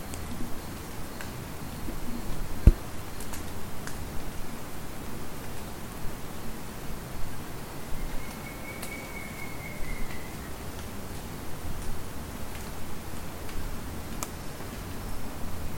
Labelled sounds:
Cocoa Woodcreeper (Xiphorhynchus susurrans)
- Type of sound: song